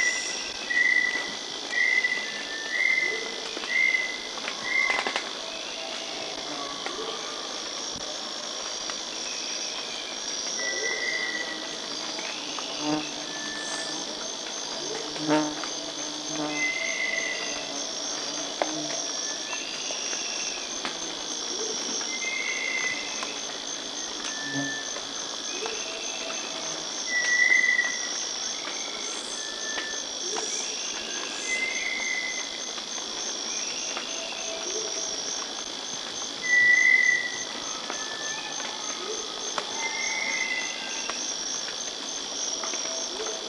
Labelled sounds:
Little Tinamou (Crypturellus soui)
- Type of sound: song